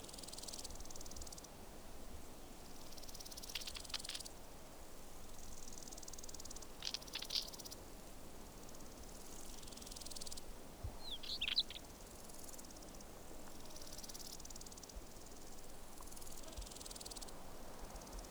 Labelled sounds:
Northern Wheatear (Oenanthe oenanthe)
- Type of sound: song